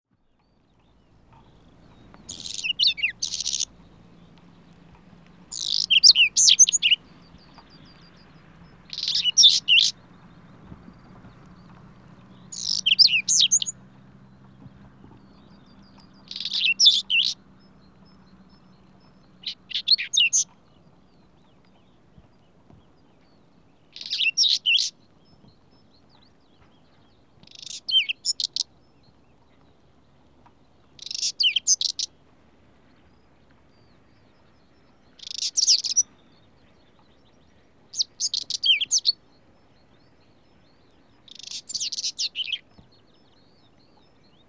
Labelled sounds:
Whinchat (Saxicola rubetra)
- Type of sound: song
- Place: La Vanoise National Park (near Aussois), Savoie, Rhone-Alpes, France
- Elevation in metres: 1500
- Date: 1997-05-06 07:00